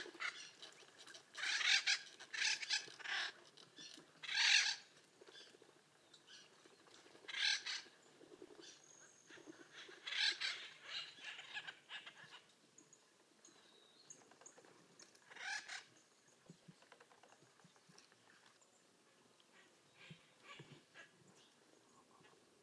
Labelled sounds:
Acorn Woodpecker (Melanerpes formicivorus)
- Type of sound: call